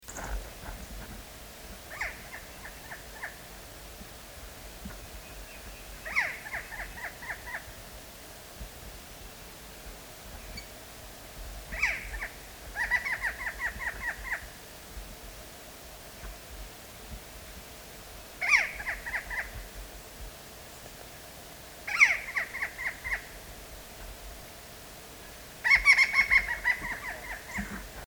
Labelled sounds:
White-tipped Quetzal (Pharomachrus fulgidus)
- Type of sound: song
- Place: Sierra Nevada de Santa Marta; above San Lorenzo, Colombia